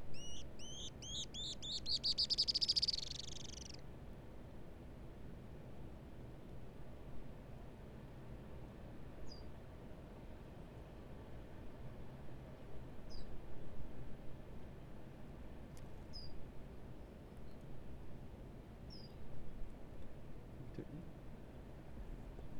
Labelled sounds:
Line-fronted Canastero (Asthenes urubambensis)
- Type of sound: song